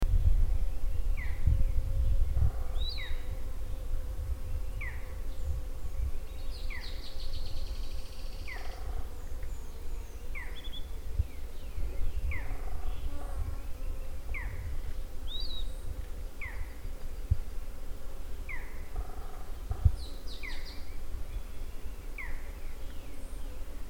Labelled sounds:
Piratic Flycatcher (Legatus leucophaius)
- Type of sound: song
- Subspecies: leucophaius
- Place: Forestal Belga (Cruce Caballero), San Pedro, Misiones, Argentina
- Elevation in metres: 420
- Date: 2019-10-19 10:00
- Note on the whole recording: BLL538-42 "AVES ARGENTINAS/AOP Inventario Fauna"